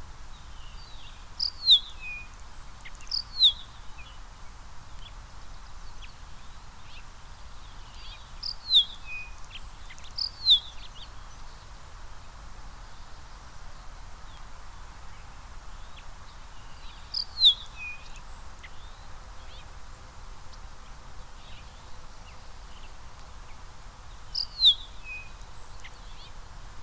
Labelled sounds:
Sierra Madre Sparrow (Xenospiza baileyi)
- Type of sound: song?